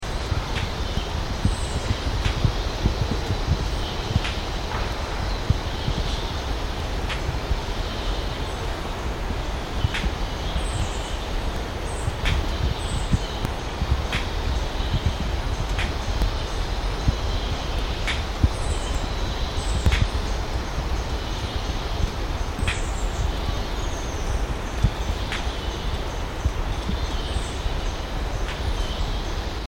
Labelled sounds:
Rufous-vented Ground Cuckoo (Neomorphus geoffroyi)
- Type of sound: alarm call
- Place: El Valle de Anton, Cocle, Panama
- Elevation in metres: 650
- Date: 2007-07-18 11:00